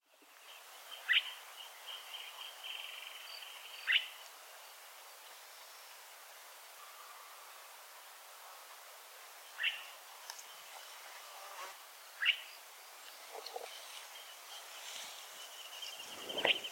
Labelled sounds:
California Thrasher (Toxostoma redivivum)
- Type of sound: call
- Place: Gates Canyon, Solano County, California, United States
- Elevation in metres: 260
- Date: 2015-04-10 17:51
- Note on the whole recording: eBird checklist here